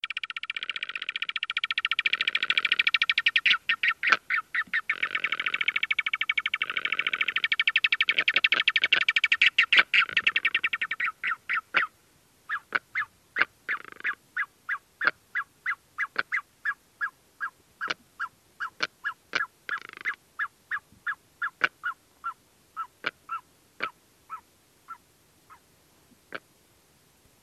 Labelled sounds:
Flying Steamer Duck (Tachyeres patachonicus)
- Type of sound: call, song
- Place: Laguna Verde, Porvenir, XII Region, Chile
- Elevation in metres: 10
- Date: 2015-04-15 10:00
- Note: song and calls from pair. High pitched calls from male. Grunts from female